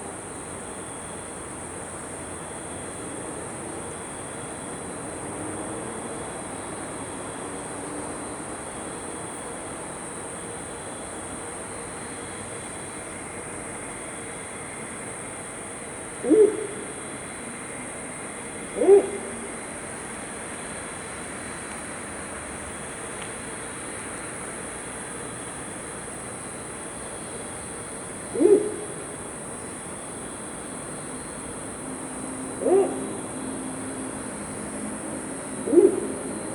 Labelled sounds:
Spotted Wood Owl (Strix seloputo)
- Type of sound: song